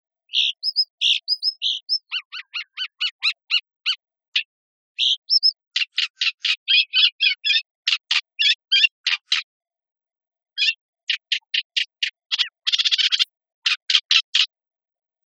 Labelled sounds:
African Reed Warbler (Acrocephalus baeticatus)
- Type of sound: song
- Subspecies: baeticatus
- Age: adult
- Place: Delmas, Nkangala, Mpumalanga, South Africa
- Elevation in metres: 1500
- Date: 2012-12-22 06:00